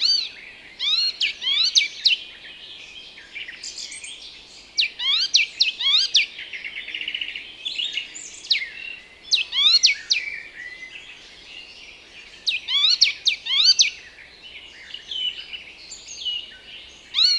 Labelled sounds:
Icterine Warbler (Hippolais icterina)